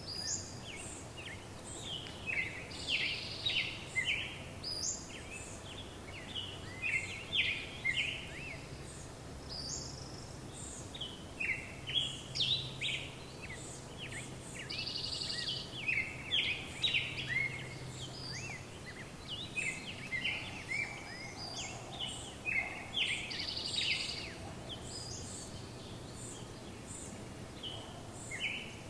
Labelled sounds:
Black-headed Grosbeak (Pheucticus melanocephalus)